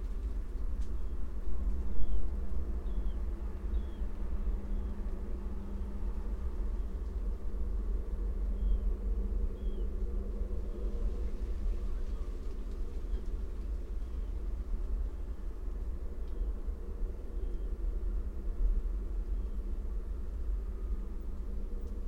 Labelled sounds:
Dunlin (Calidris alpina)
- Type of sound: nocturnal flight call